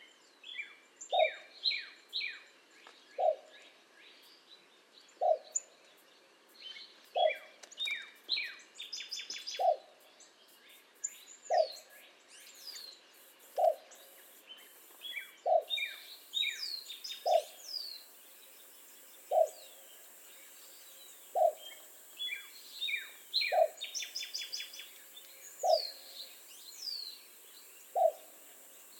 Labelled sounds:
Russet-crowned Motmot (Momotus mexicanus)
- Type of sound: call